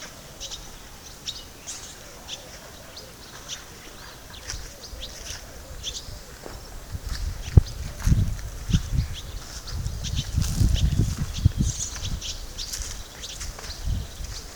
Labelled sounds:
Ethiopian Swallow (Hirundo aethiopica)
- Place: University Campus, Maiduguri, Borno, Nigeria
- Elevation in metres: 340
- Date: 2020-10-27 10:00
- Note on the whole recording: Sitting on power line and diving for flying insects. Open savanna farmland fringing built environment with moderate human activity. Flock of up to 20 individuals